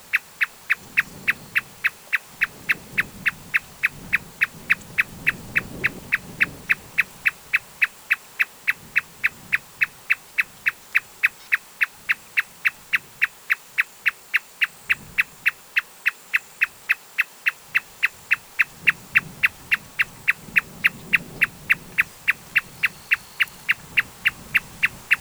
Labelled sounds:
Marsh Tapaculo (Scytalopus iraiensis)
- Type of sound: canto